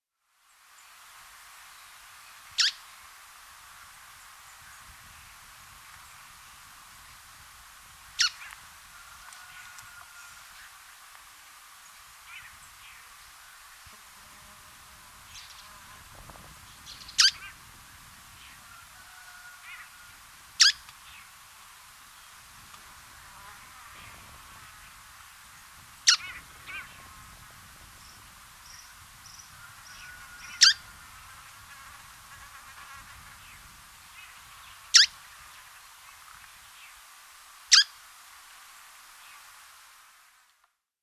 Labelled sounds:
Grey-and-white Tyrannulet (Pseudelaenia leucospodia)
- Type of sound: call
- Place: El Limon, Lambayeque, Peru
- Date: 2007-12-25 09:30
- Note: ID certainty 100%. (Archiv. tape 521 side A track 139 seq. A)